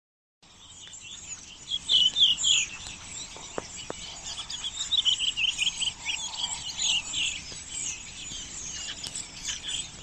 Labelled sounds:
Redwing (Turdus iliacus)
- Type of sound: song, subsong
- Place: Cuxhaven (near Geestland), Lower Saxony, Germany
- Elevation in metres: 0
- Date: 2022-04-06 12:30